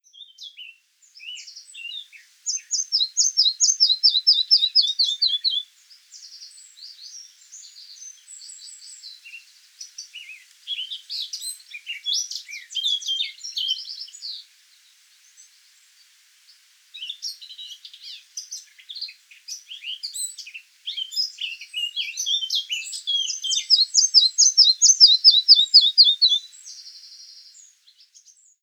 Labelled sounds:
Red-breasted Flycatcher (Ficedula parva)
- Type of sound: call, song
- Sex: male
- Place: Maasvlakte Rotterdam, Westvoorne, Zuid-Holland, Netherlands
- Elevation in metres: 10
- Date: 2017-05-27 09:00
- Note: 2cy male